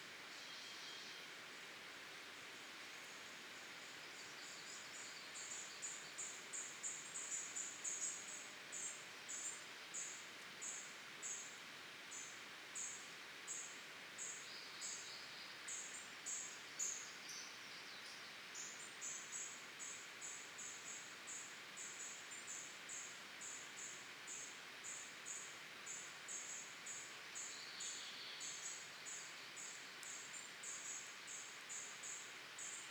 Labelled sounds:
Hawfinch (Coccothraustes coccothraustes)
- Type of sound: call
- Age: juvenile
- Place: Murino, Slyudyansky District, Irkutskaya oblast', Russian Federation
- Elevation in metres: 460
- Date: 2019-06-19 12:00